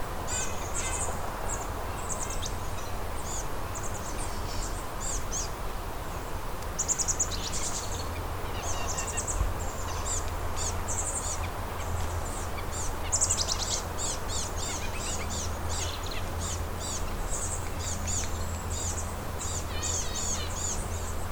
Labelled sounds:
Red-breasted Nuthatch (Sitta canadensis)
- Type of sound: call